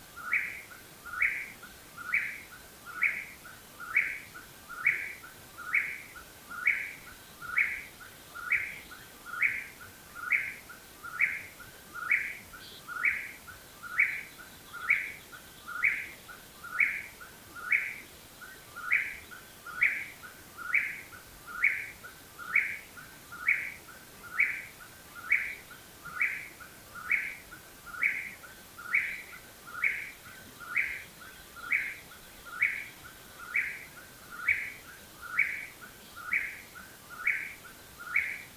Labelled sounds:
Eastern Whip-poor-will (Antrostomus vociferus)
- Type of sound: song